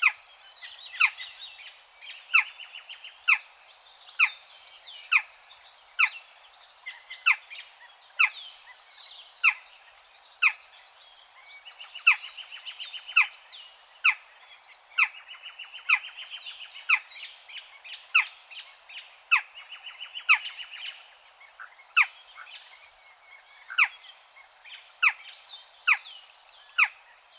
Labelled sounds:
Junin Tapaculo (Scytalopus gettyae)
- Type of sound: song